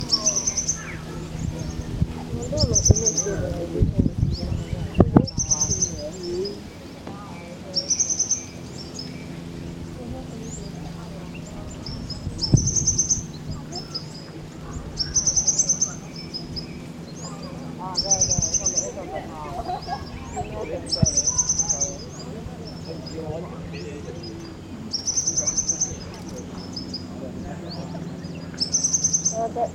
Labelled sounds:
Van Hasselt's Sunbird (Leptocoma brasiliana)
- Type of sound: song
- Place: Rifle Range Link, CCNR, Singapore
- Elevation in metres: 50
- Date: 2022-03-20 09:56